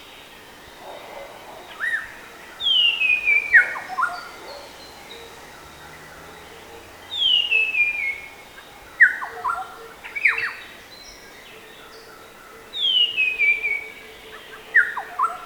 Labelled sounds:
Spotted Ground Thrush (Geokichla guttata)
- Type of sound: song